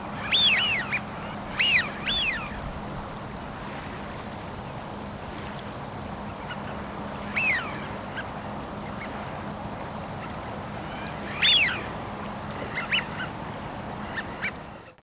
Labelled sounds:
Eurasian Wigeon (Mareca penelope)
- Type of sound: call